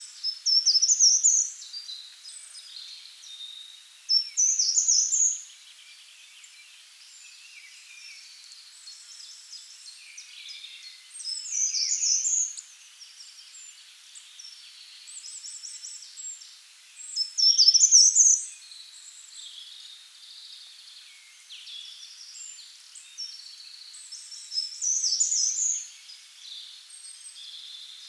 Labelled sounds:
Short-toed Treecreeper (Certhia brachydactyla)
- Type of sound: song
- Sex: male
- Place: Béruges, Vienne, Nouvelle-Aquitaine, France
- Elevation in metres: 150
- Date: 2020-04-08 12:47